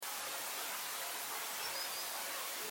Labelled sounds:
Common Sandpiper (Actitis hypoleucos)
- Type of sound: flight call, nocturnal flight call
- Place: Thorncombe Street, Surrey, England, United Kingdom
- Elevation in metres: 110
- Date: 2018-08-10 22:53